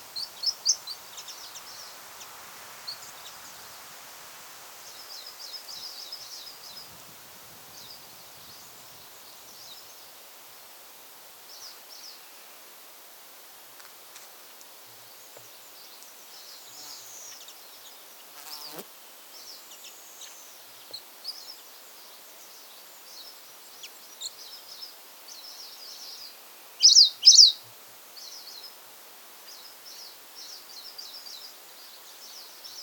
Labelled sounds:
Hume's Leaf Warbler (Phylloscopus humei)
- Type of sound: call